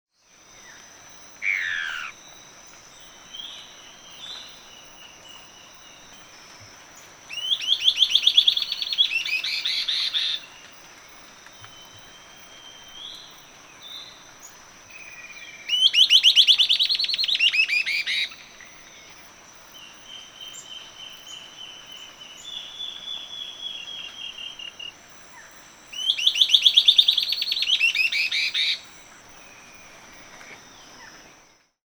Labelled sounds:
Bicolored Antbird (Gymnopithys bicolor)
- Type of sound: call, song
- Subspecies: aequatorialis
- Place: La Union Road, 6.5 km NW of Alto Tambo, Esmeraldas, Ecuador
- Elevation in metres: 650
- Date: 2012-02-21 7:50